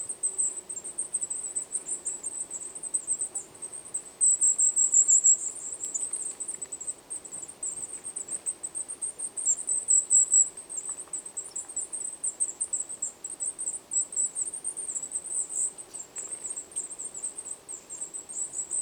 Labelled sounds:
Goldcrest (Regulus regulus)
- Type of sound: call
- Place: Arrondissement de Gap (near Chorges), Hautes-Alpes, Provence-Alpes-Côte d'Azur, France
- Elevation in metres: 1400
- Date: 2022-10-29 11:30
- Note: Groupe d'au moins quatre individus. Cris de contact